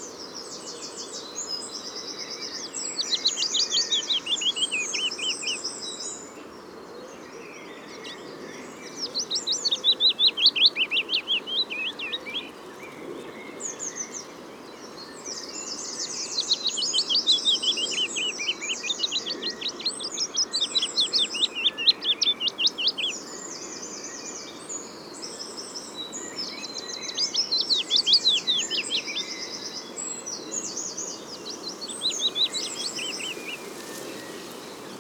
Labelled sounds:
Willow Warbler (Phylloscopus trochilus)
- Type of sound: song